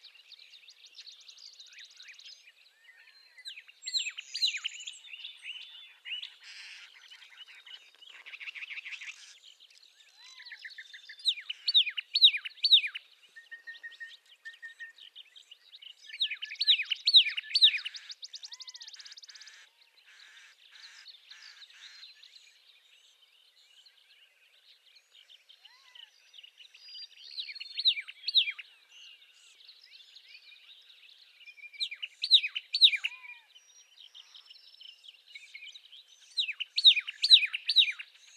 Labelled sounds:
Pyrrhuloxia (Cardinalis sinuatus)
- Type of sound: song